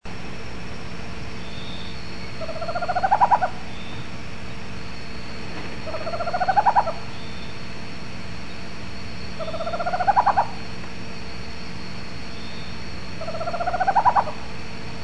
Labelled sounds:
Tropical Screech Owl (Megascops choliba)
- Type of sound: song
- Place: Araripe National Forest, Crato, Ceará State, Brazil
- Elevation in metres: 800
- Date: 2006-08-16 21:00